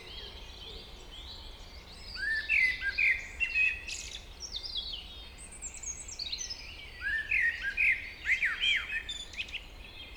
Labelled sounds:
Common Blackbird (Turdus merula)
- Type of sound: song